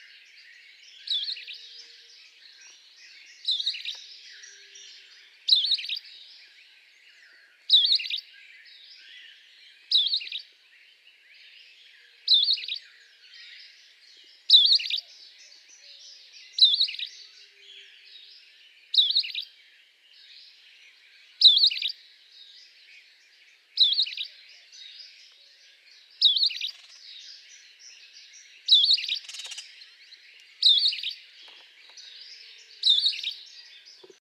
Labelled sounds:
Sulphur-bellied Flycatcher (Myiodynastes luteiventris)
- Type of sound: dawn song